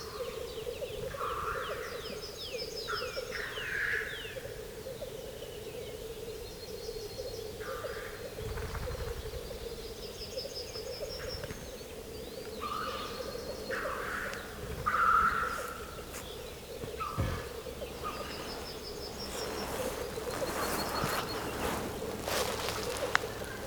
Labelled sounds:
Black Grouse (Lyrurus tetrix)
- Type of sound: song